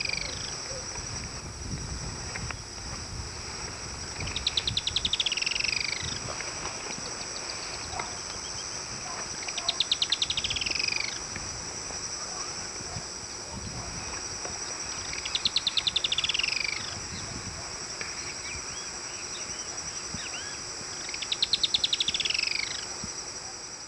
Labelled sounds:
Curve-billed Reedhaunter (Limnornis curvirostris)
- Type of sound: song